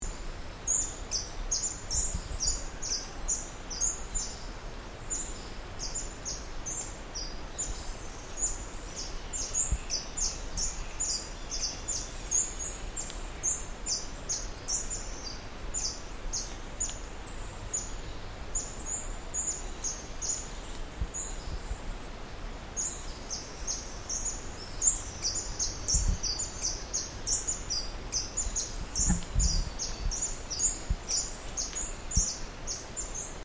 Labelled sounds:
Green-and-white Hummingbird (Elliotomyia viridicauda)
- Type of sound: call
- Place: Aguas Calientes, Cuzco, Peru
- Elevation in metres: 2040
- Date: 2011-11-17 13:25
- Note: A hummingbird not seen